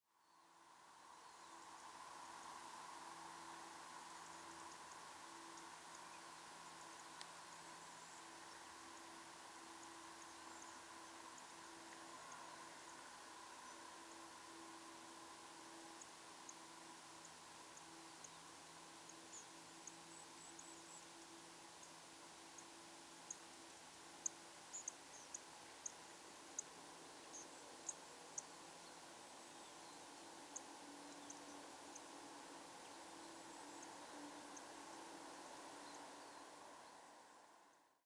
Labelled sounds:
Rustic Bunting (Emberiza rustica)
- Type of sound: call, flight call
- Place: Hällögern; Västerbotten, Sweden
- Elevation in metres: 0
- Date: 2022-08-24 07:30
- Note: Migrating diurnal migrant